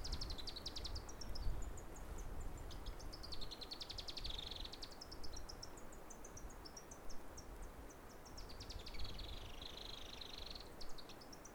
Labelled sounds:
Buff-winged Cinclodes (Cinclodes fuscus)